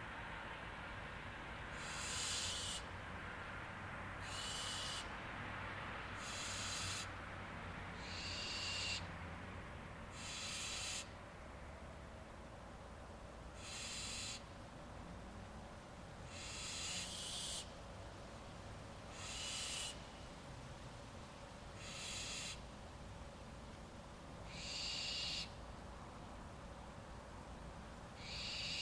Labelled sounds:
Western Barn Owl (Tyto alba)